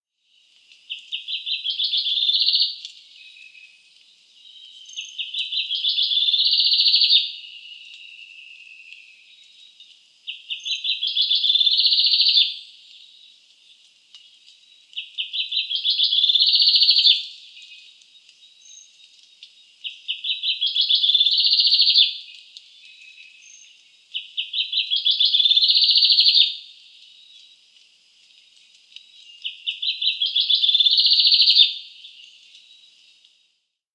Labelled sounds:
Two-banded Warbler (Myiothlypis bivittata)
- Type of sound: song
- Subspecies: bivittata
- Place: Pilcopata area, Madre de Dios, Peru
- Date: 2009-07-29 17:00
- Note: ID certainty 100%. (Archiv. tape 546 side A track 122 seq. A)